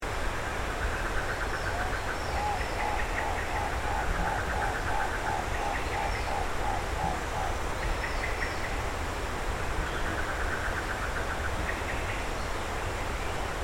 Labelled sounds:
Guinea Turaco (Tauraco persa)
- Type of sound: song
- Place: Lobeke National Park, Headquarters, Mambele, Cameroon
- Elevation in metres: 550
- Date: 2019-03-15 10:00
- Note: Same male as XC492876, but some minutes later